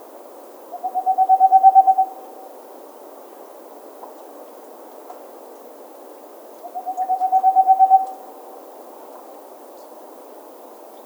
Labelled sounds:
Boreal Owl (Aegolius funereus)
- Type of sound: song